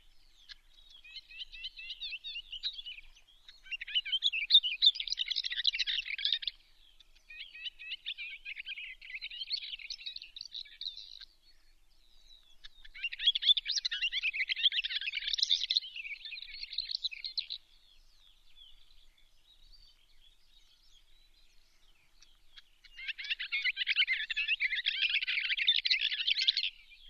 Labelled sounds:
Booted Warbler (Iduna caligata)
- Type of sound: song